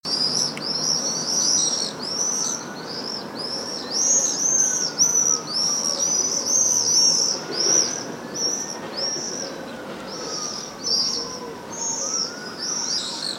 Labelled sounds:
Common Swift (Apus apus)
- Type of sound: call
- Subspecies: apus
- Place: Norwich, Norfolk, England, United Kingdom
- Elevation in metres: 10
- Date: 2017-07-04 19:30